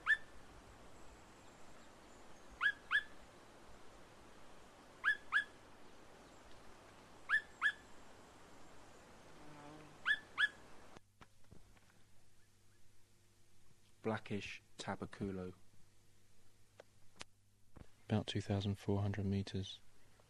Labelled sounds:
White-browed Hemispingus (Kleinothraupis auricularis)